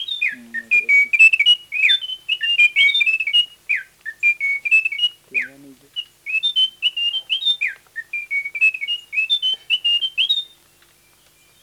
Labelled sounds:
Munchique Wood Wren (Henicorhina negreti)